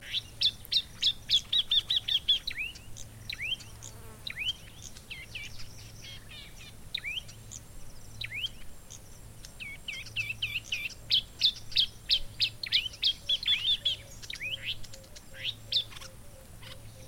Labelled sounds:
Red-faced Cisticola (Cisticola erythrops)
- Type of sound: song
- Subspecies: erythrops
- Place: Yamoussoukro, Lacs, Ivory Coast
- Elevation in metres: 260
- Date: 2014-12-16 17:30